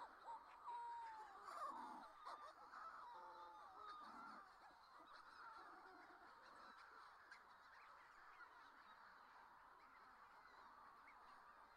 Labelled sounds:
Manx Shearwater (Puffinus puffinus)
- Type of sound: call